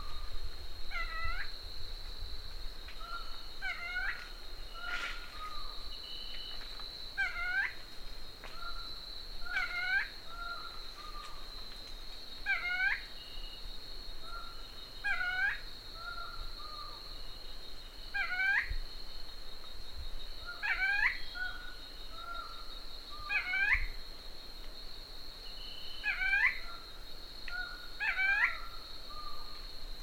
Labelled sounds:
Ruddy Foliage-gleaner (Clibanornis rubiginosus)
- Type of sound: song